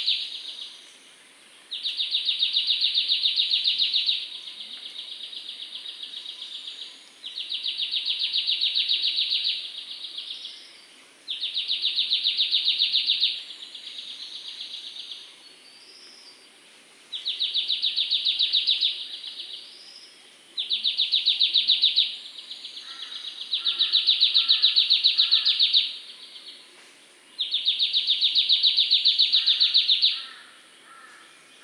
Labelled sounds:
Black-eared Shrike-babbler (Pteruthius melanotis)
- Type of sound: song